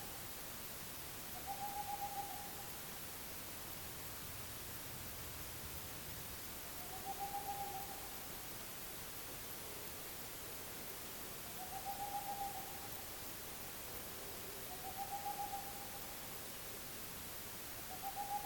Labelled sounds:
Boreal Owl (Aegolius funereus)
- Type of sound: song